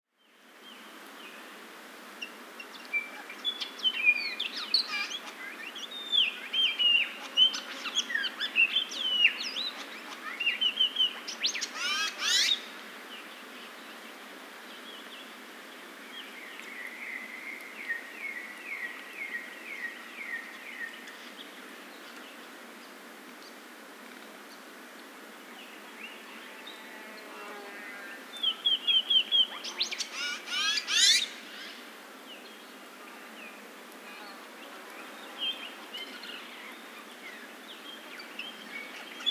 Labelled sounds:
Dusky Woodswallow (Artamus cyanopterus)
- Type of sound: song
- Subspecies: cyanopterus
- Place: The Pilliga, New South Wales, Australia
- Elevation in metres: 320
- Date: 2020-06-28 16:30